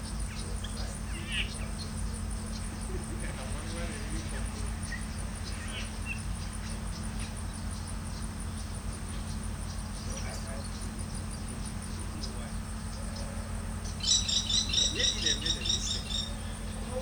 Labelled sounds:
African Grey Woodpecker (Dendropicos goertae)